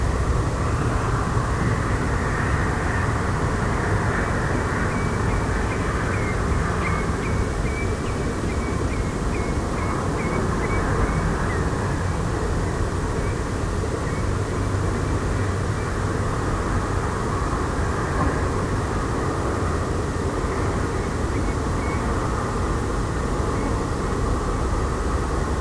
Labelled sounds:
Common Redshank (Tringa totanus)
- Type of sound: flight call
- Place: Brovej (Veddelev Bygade) (near Roskilde), Roskilde Municipality, Region Zealand, Denmark
- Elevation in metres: 20
- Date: 2020-04-08 01:30